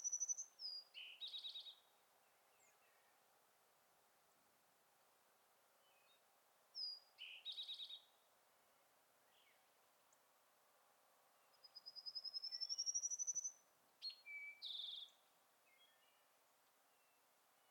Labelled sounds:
Prairie Warbler (Setophaga discolor)
- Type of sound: song